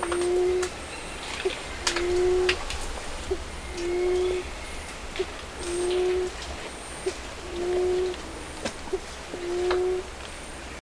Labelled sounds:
Common Emerald Dove (Chalcophaps indica)
- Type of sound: song